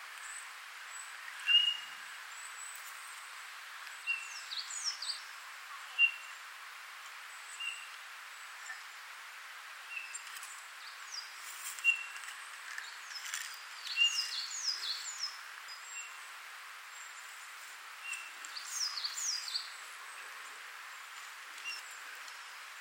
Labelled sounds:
Eurasian Bullfinch (Pyrrhula pyrrhula)
- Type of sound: call